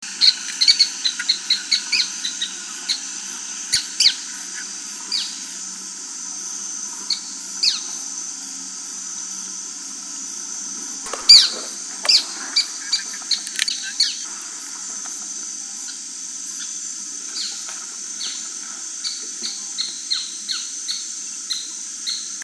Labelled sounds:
Grey-capped Flycatcher (Myiozetetes granadensis)
- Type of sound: alarm call
- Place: Purus River, Boca do Acre, State of Amazonas, Brazil
- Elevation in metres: 150
- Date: 2016-05-18 16:30
- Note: FCF01717 - Fonoteca Casa da Floresta